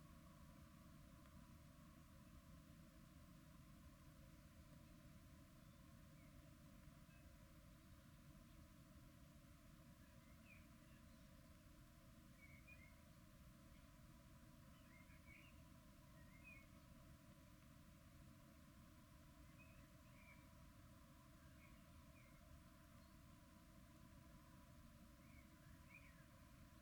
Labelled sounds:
Common Blackbird (Turdus merula)
- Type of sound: dawn song